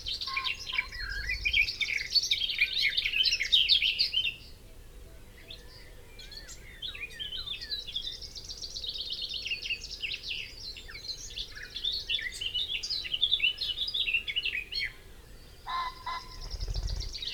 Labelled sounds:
Garden Warbler (Sylvia borin)
- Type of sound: song